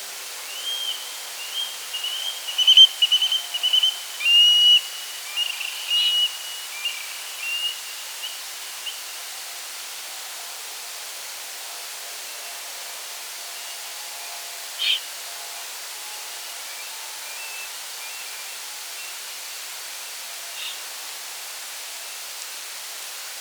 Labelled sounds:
Eurasian Stone-curlew (Burhinus oedicnemus)